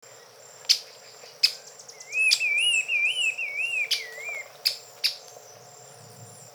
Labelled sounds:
Rufous-browed Peppershrike (Cyclarhis gujanensis)
- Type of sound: song
- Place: PE-035 (near Itapissuma), Itapissuma, Pernambuco, Brazil
- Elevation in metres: 10
- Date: 2020-10-15 06:30